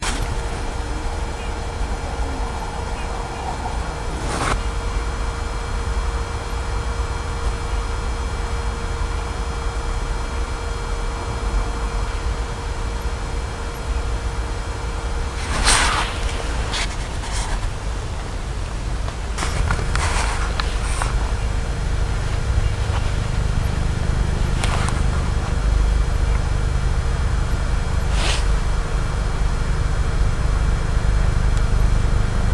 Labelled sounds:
Eurasian Bullfinch (Pyrrhula pyrrhula)
- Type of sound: call
- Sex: female, male
- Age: adult
- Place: Gmina Kęty (near Kęty), Powiat oświęcimski, Małopolskie, Poland
- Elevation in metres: 280
- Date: 2022-01-16 15:05
- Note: flock of 9 birds (4 males, 5 females) in a city park